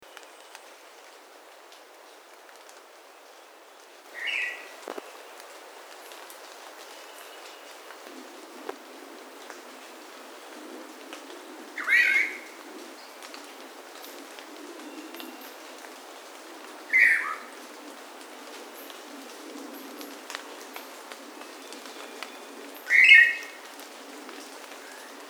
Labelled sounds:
Amami Thrush (Zoothera major)
- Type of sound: song
- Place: Yuwandake area, Amami Island, Japan
- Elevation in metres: 550
- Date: 2013-06-16 08:41
- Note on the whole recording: Singing from mid-canopy in deciduous forest